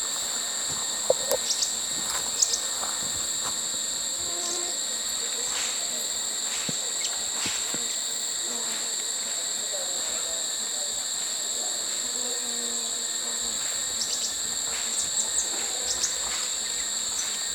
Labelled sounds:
Purple-throated Sunbird (Leptocoma sperata)
- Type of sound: call